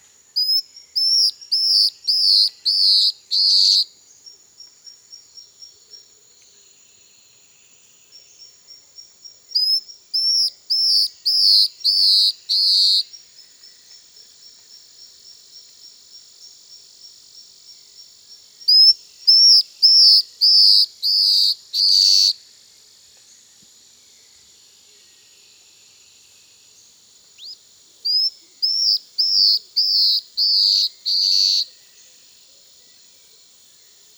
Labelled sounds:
Scaled Antbird (Drymophila squamata)